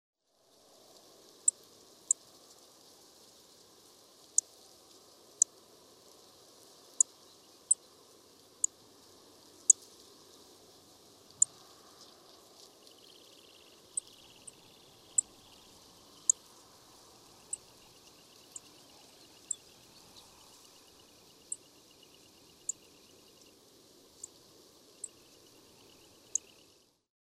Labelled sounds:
Savannah Sparrow (Passerculus sandwichensis)
- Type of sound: call, flight call
- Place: Road Nome to Safety Sound, Nome, Alaska, United States
- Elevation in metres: 10
- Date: 2016-05-30 16:00